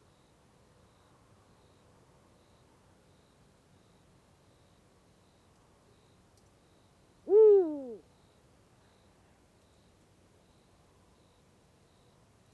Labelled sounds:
Eurasian Eagle-Owl (Bubo bubo)
- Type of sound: song